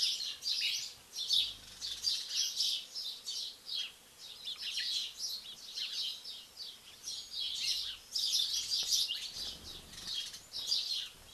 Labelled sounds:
House Sparrow (Passer domesticus)